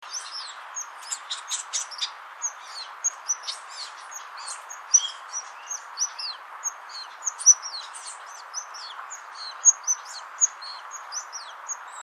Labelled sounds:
Scarlet-rumped Tanager (Ramphocelus passerinii)
- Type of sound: song
- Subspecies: passerinii
- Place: Hotel Valle Escondido, Costa Rica
- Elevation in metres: 400
- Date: 2002-07-19